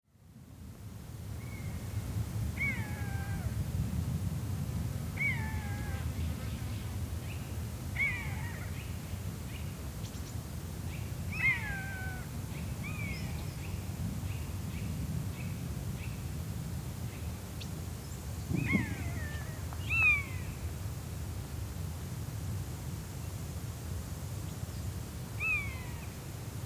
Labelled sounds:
Common Buzzard (Buteo buteo)
- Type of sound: flight call
- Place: Naturpark Stromberg-Heuchelberg, Baden-Württemberg, Germany
- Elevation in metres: 380
- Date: 2015-08-10
- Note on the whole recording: Several Buzzards calling in flight. Meadow close to forest. Late morning